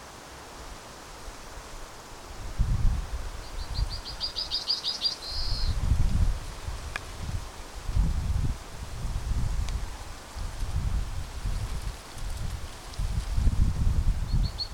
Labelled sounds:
Yellowhammer (Emberiza citrinella)